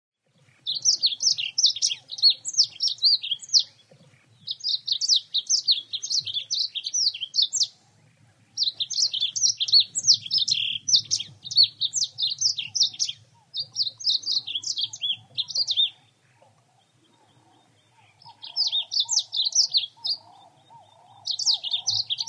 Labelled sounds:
Reichenow's Seedeater (Crithagra reichenowi)
- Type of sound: song
- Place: Filtu area, Ethiopia
- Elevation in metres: 1140
- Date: 2011-02-08 17:30
- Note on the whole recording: This should be a spot for Salvadori's, but this was the only seedeater we could find here